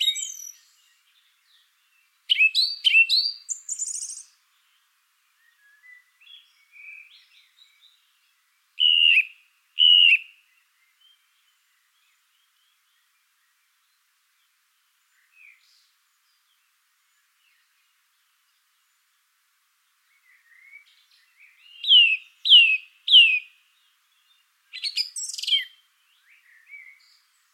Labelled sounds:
Song Thrush (Turdus philomelos)
- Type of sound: song